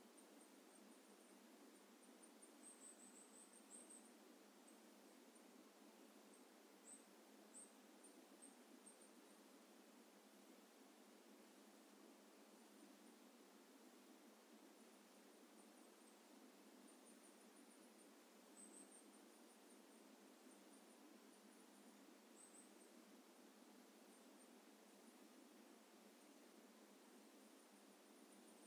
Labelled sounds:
Goldcrest (Regulus regulus)